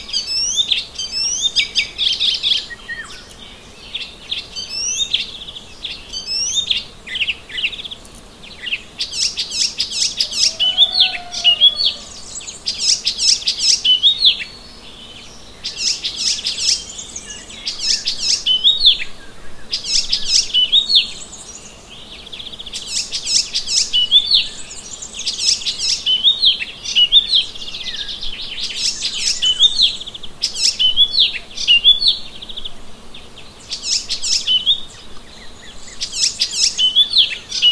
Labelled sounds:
Icterine Warbler (Hippolais icterina)
- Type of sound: song
- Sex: male
- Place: Gmina Żytno (near Pukarzów), radomszczański, województwo łódzkie, Poland
- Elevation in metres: 220
- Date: 2019-06-16 06:00